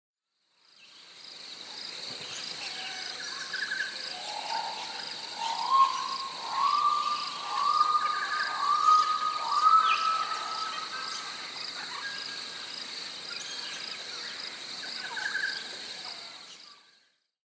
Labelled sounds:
Channel-billed Cuckoo (Scythrops novaehollandiae)
- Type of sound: song
- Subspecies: novaehollandiae
- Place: Koombooloomba, Tablelands Regional, Queensland, Australia
- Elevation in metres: 700
- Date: 2020-01-19 08:30